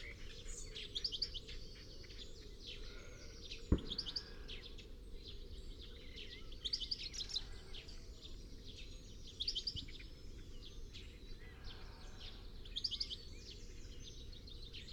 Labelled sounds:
Eurasian Blackcap (Sylvia atricapilla)
- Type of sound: song